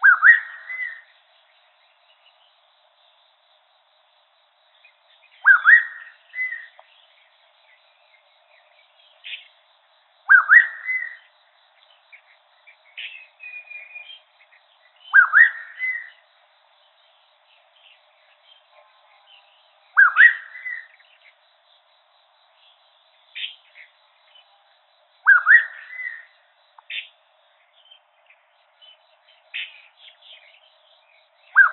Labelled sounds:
Grey-sided Scimitar Babbler (Erythrogenys swinhoei)
- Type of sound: song